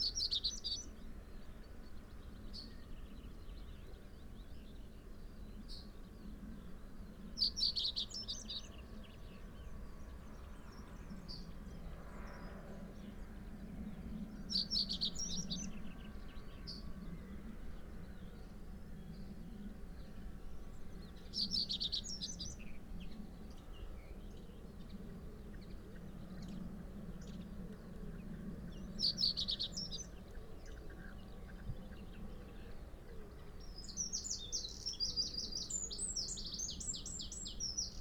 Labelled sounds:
Common Reed Bunting (Emberiza schoeniclus)
- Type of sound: song